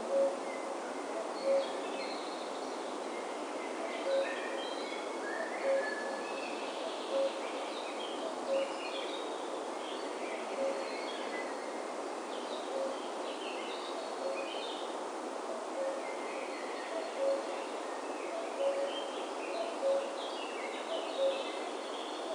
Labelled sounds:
Common Cuckoo (Cuculus canorus)
- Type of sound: song